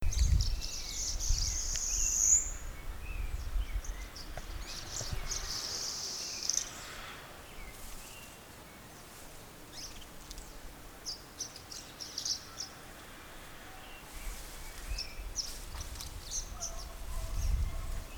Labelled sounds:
Blue-and-white Swallow (Pygochelidon cyanoleuca)
- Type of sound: song
- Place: Cortijo de San José, Sabaneta, Antioquia, Colombia
- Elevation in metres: 1700
- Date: 2014-06-09 17:09